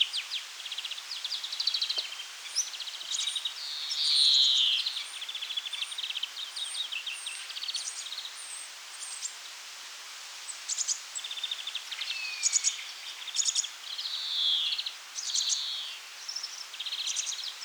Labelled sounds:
European Greenfinch (Chloris chloris)